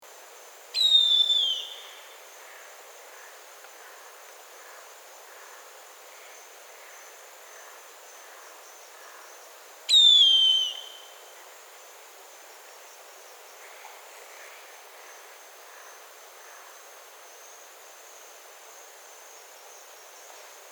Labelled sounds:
Black-faced Hawk (Leucopternis melanops)
- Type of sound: call
- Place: 5km west of San Isidro, Bolivar, Venezuela
- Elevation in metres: 170
- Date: 2008-07-08 09:00